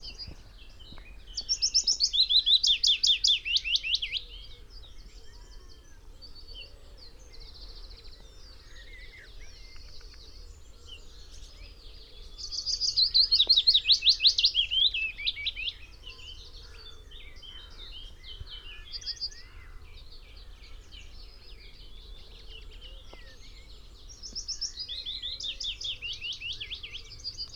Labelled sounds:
Willow Warbler (Phylloscopus trochilus)
- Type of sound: song
- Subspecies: trochilus
- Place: Ryedale District (near West Lutton), North Yorkshire, England, United Kingdom
- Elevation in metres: 90
- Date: 2022-05-14 06:26